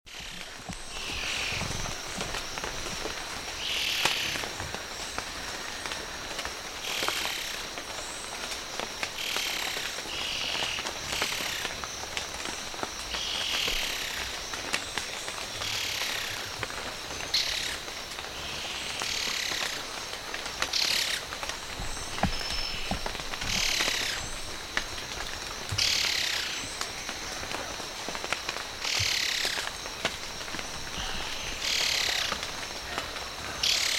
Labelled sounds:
Common Scale-backed Antbird (Willisornis poecilinotus)
- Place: PNN Chiribiquete, cunaré- Amú, Colombia
- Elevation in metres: 350
- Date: 2001-01-02